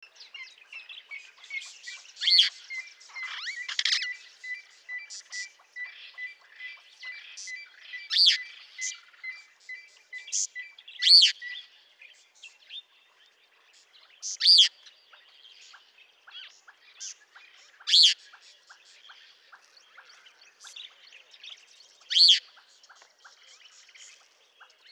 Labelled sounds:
Long-tailed Glossy Starling (Lamprotornis caudatus)
- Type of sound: call
- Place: Fatick, Fatick, Senegal
- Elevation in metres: 0
- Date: 2007-01-31 08:00